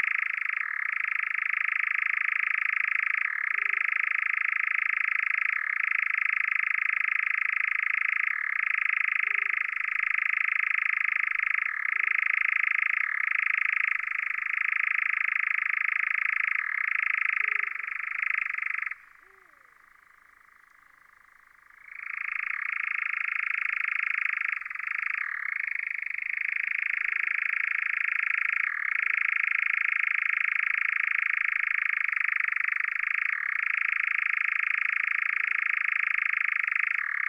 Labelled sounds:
European Nightjar (Caprimulgus europaeus)
- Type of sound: song